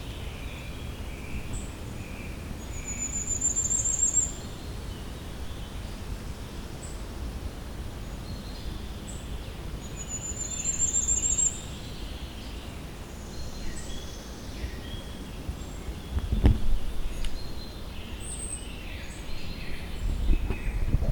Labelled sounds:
Common Firecrest (Regulus ignicapilla)
- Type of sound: song
- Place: Gmina Nieporęt (near Stanisławów Pierwszy), Legionowo County, Masovian Voivodeship, Poland
- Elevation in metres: 80
- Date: 2014-05-14 07:30